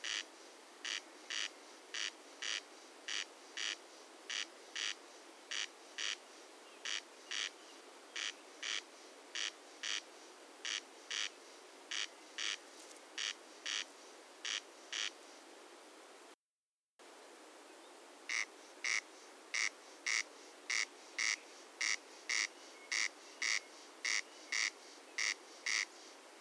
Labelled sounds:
Corn Crake (Crex crex)
- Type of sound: song